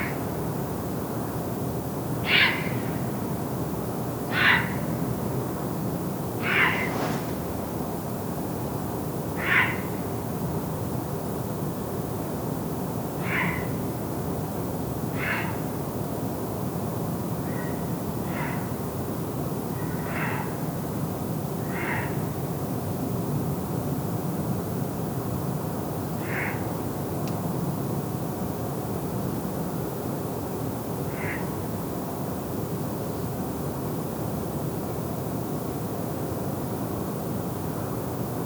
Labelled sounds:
Grey Heron (Ardea cinerea)
- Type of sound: flight call